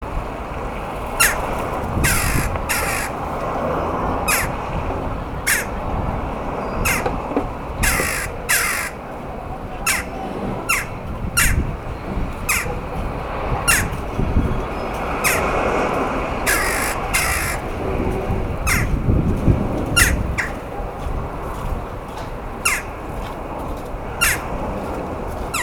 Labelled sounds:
Western Jackdaw (Coloeus monedula)
- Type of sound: song
- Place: Cheboksary, gorod Cheboksary, Республика Чувашская - Чувашия, Russian Federation
- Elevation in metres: 190
- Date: 2014-03-22 13:30